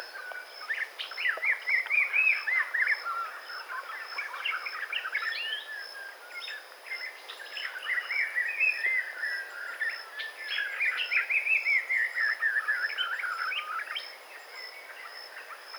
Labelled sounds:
Grey-headed Bristlebill (Bleda canicapillus)
- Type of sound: song
- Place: Cantanha, Fulacunda, Quinara, Guinea-Bissau
- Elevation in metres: 30
- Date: 2023-06-10 09:00